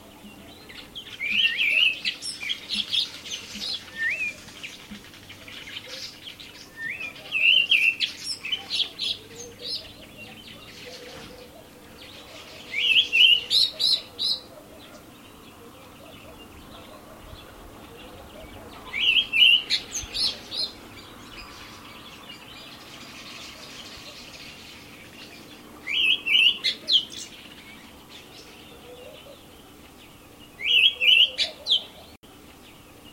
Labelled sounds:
Olive Thrush (Turdus olivaceus)
- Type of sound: call
- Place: Grahamstown, Western District, Eastern Cape, South Africa
- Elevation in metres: 600
- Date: 2015-10-15 06:00
- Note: Bird heard calling in a thick bush in a suburban garden in the dawn chorus in spring